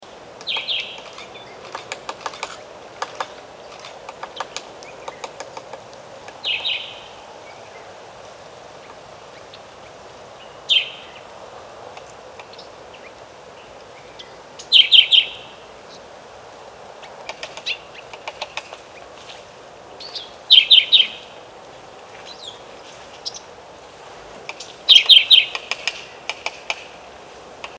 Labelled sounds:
Yellow-throated Bush Sparrow (Gymnoris superciliaris)
- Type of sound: call
- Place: Zvimba, Mashonaland West Province, Zimbabwe
- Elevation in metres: 1200
- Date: 2018-06-02 09:00